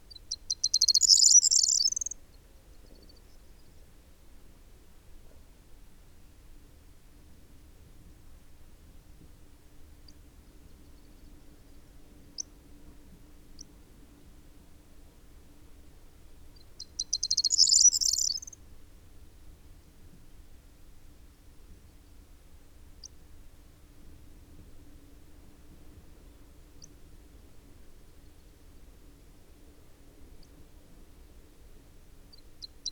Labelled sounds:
Corn Bunting (Emberiza calandra)
- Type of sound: call, song
- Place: Ryedale District (near Helperthorpe), North Yorkshire, England, United Kingdom
- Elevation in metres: 80
- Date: 2014-07-23 07:23